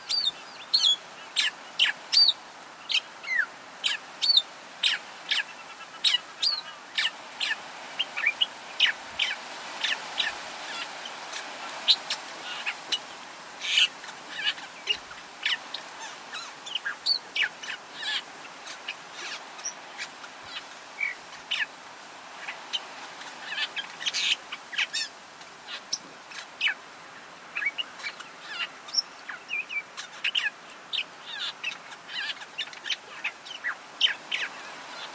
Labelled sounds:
Greater Blue-eared Starling (Lamprotornis chalybaeus)
- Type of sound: song